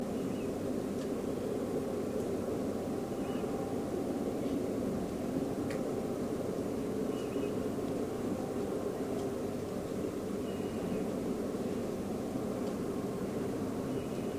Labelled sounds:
Eurasian Oystercatcher (Haematopus ostralegus)
- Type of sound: call
- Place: Driel, Overbetuwe, Gelderland, Netherlands
- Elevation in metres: 10
- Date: 2018-04-16 02:15